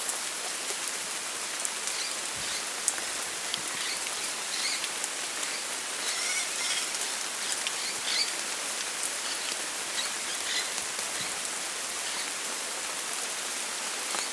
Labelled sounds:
Red-billed Parrot (Pionus sordidus)